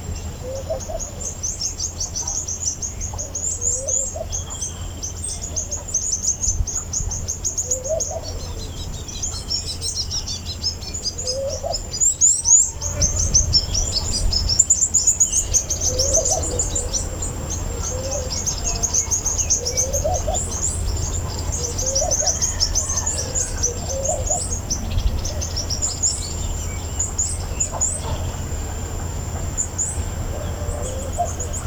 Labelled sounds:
Red-cheeked Cordon-bleu (Uraeginthus bengalus)